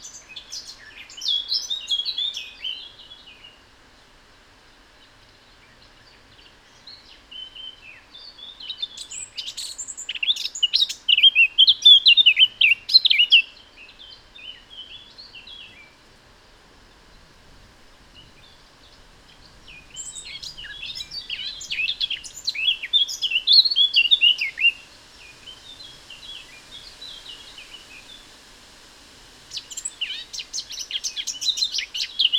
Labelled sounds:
Eurasian Blackcap (Sylvia atricapilla)